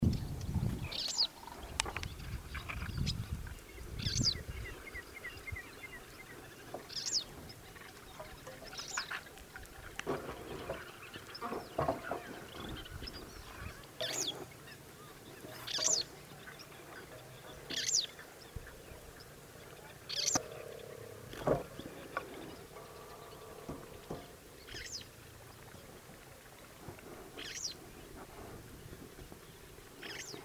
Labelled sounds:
White Wagtail (Motacilla alba)
- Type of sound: song
- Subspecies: alba
- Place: nagnath road state highway 110 amreli gujarat india, India
- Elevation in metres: 110
- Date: 2011-11-07